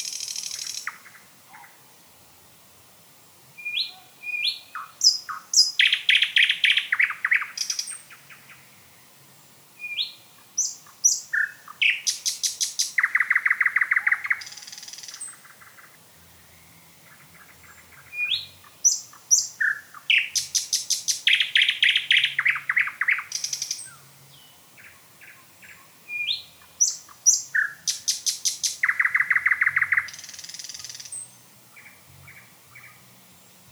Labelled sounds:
Thrush Nightingale (Luscinia luscinia)
- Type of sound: song